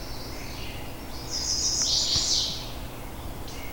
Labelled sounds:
Chestnut-sided Warbler (Setophaga pensylvanica)
- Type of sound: song
- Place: Michigan, Pinckney SRA, United States
- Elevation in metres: 285
- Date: 2007-06-07